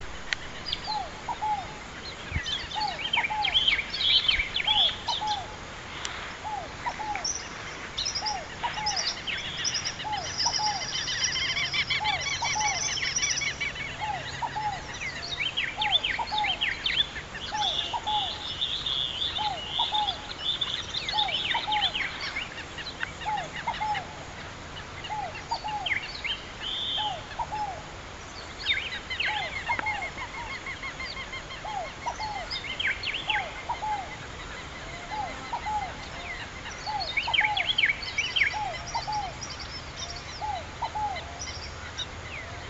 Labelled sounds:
Scaled Dove (Columbina squammata)
- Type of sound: song
- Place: Bachaquero, Venezuela
- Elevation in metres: 0
- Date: 2011-03-14 10:00